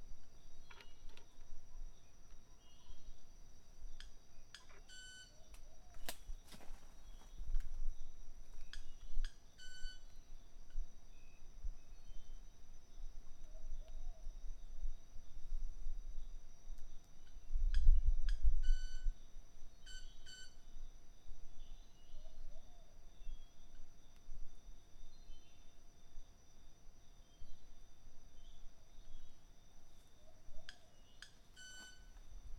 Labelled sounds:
Club-winged Manakin (Machaeropterus deliciosus)
- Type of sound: song